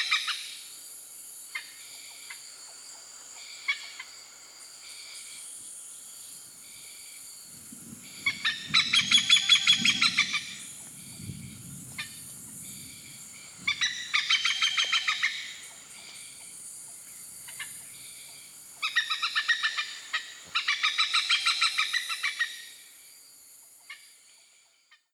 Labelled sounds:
Oriental Pied Hornbill (Anthracoceros albirostris)
- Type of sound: call